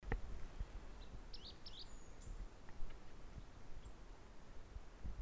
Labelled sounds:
Northern Tufted Flycatcher (Mitrephanes phaeocercus)
- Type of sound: call
- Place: Upper Ramsey Canyon, Cochise County, Arizona, United States
- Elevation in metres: 2000
- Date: 2016-08-19 09:30